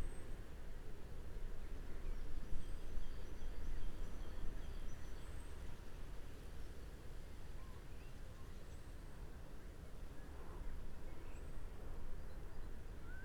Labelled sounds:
Common Blackbird (Turdus merula)
- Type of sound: song